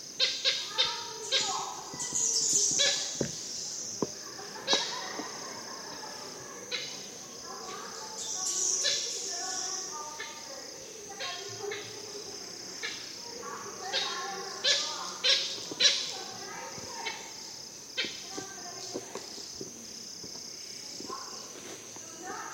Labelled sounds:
Samar Hornbill (Penelopides samarensis)
- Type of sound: call